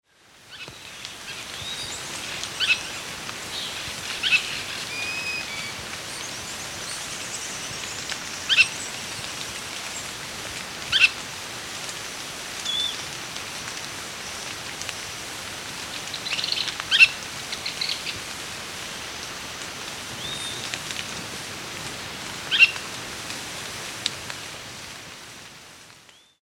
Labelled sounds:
Sooty-crowned Flycatcher (Myiarchus phaeocephalus)
- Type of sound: call, calls
- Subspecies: phaeocephalus
- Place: El Oro: Carcabon, Arenillas Ecological Reserve, Ecuador
- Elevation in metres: 20
- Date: 2002-08-03 08:40